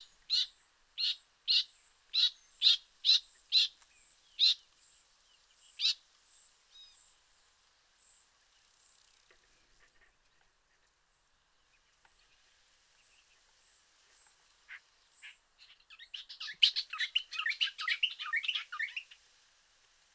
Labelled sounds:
Veracruz Wren (Campylorhynchus rufinucha)
- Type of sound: call, song
- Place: Cansaburro Actopan, Veracruz, Mexico
- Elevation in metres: 30
- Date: 2019-07-27 12:30